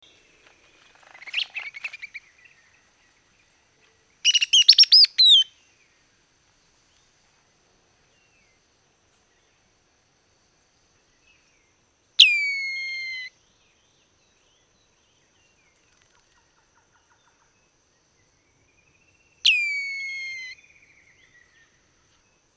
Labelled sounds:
Flammulated Flycatcher (Ramphotrigon flammulatum)
- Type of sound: call
- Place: Playa de Oro Road, Colima, Mexico
- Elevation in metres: 90
- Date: 2015-05-28 18:00
- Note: calls from the same bird as in XC255904, in response to playback